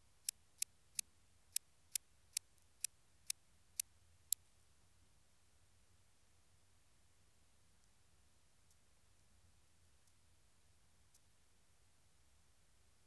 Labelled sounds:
Large Marsh Grasshopper (Stethophyma grossum)
- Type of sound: calling song